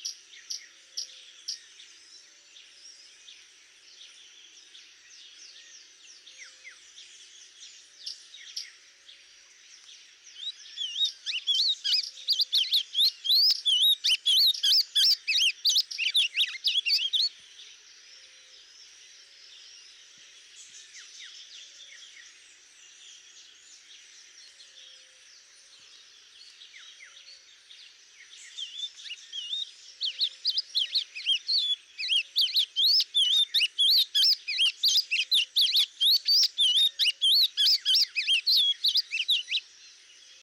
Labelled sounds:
Wing-barred Seedeater (Sporophila americana)
- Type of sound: song